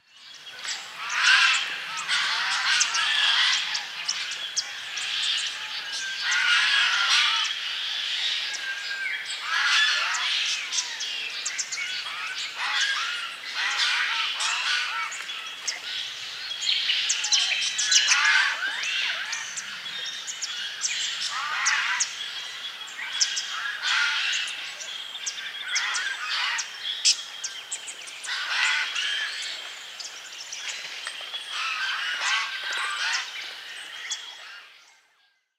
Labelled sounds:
White-winged Chough (Corcorax melanorhamphos)
- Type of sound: alarm call
- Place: Genowlan Rd, Glen Alice, New South Wales, Australia
- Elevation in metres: 320
- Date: 2013-12-27 10:00